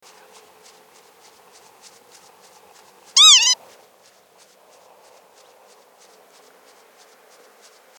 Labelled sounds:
Northern Lapwing (Vanellus vanellus)
- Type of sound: flight call
- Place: Prunay-sur-Essonne, Essonne, Île-de-France, France
- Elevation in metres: 110
- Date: 2013-09-08 14:00
- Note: One call by a bird in flight close to me (20 m)